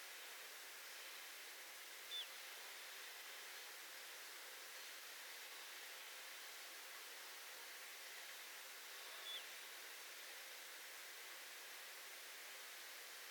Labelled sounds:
Little Ringed Plover (Charadrius dubius)
- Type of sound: nocturnal flight call
- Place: Plaça Vila VNG - Catalunya, Spain
- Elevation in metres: 20
- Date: 2022-06-27 02:50